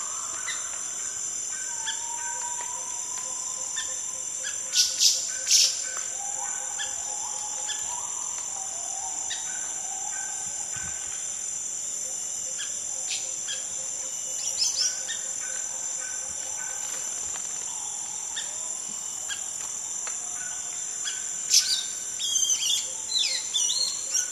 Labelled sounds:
Streaked Bulbul (Ixos malaccensis)
- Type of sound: song